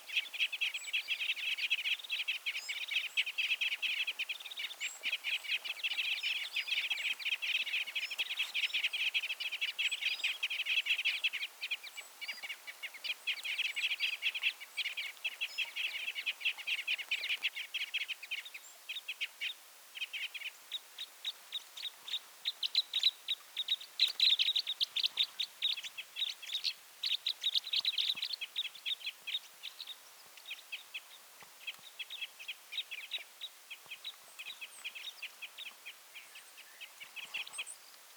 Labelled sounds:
Red Crossbill (Loxia curvirostra)